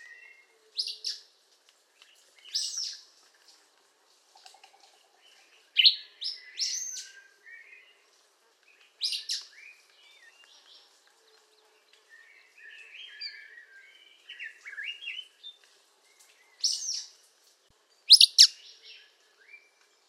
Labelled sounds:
Sulphur-bellied Flycatcher (Myiodynastes luteiventris)
- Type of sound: call